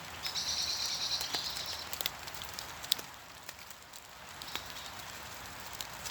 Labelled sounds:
Common Blackbird (Turdus merula)
- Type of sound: alarm call
- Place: Saarpfalz Kreis (near Sankt Ingbert), Saarland, Germany
- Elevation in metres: 220
- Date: 2019-12-17 07:30
- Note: The recording was near a street. The bird was probably sitting on a tree. The weather was rainy, early in the morning. Can someone tell me please which bird that is?